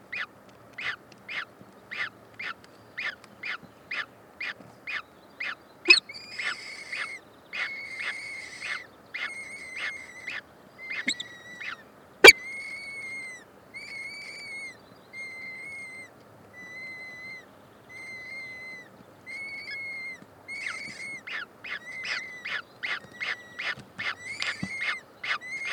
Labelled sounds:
Peregrine Falcon (Falco peregrinus)
- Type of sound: begging call, call, hatchling or nestling
- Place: Kielder Forest, Northumberland, England, United Kingdom
- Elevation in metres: 200
- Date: 2004-05-22 09:30